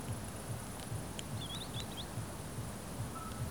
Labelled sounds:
Green Sandpiper (Tringa ochropus)
- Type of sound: nocturnal flight call
- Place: Lasseubetat, Pyrénées-Atlantiques, Nouvelle-Aquitaine, France
- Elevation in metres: 300
- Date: 2023-06-28 01:41